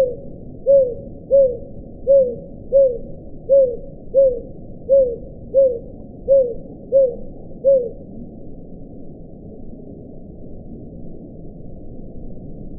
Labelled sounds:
Narina Trogon (Apaloderma narina)
- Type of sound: song